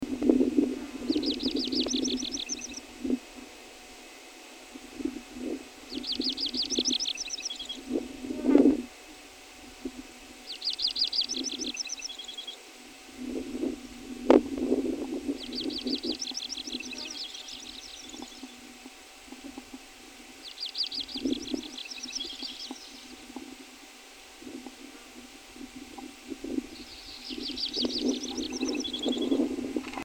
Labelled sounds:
Ochre-breasted Pipit (Anthus nattereri)
- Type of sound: song
- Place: Serra da Canastra, Minas Gerais, Brazil
- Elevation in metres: 1500
- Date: 2015-12-20 11:30